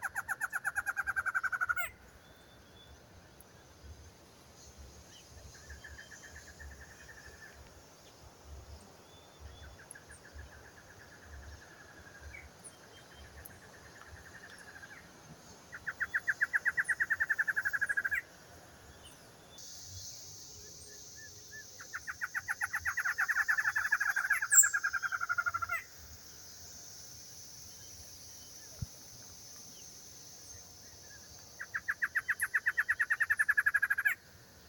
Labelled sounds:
Barred Antshrike (Thamnophilus doliatus)
- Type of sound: song